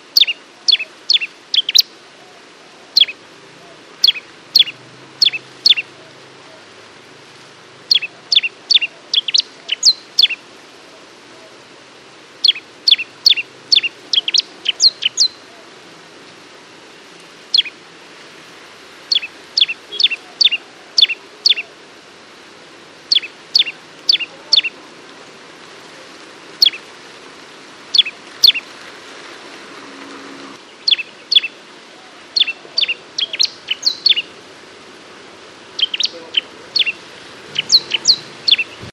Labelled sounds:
Bar-winged Prinia (Prinia familiaris)
- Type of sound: song